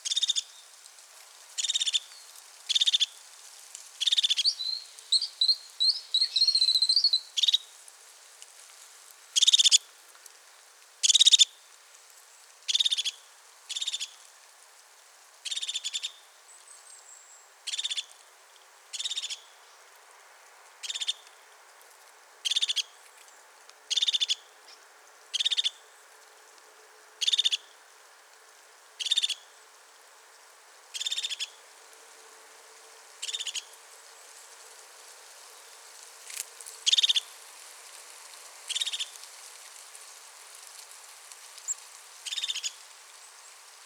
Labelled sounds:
European Crested Tit (Lophophanes cristatus)
- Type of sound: song